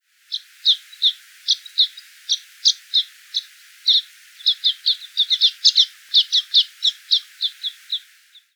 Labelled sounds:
Common Waxbill (Estrilda astrild)
- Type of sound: call
- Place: Klerksdorp, Southern DC, North West, South Africa
- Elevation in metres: 1300
- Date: 2019-08-31 16:30
- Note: Small flock in weedy growth next to small river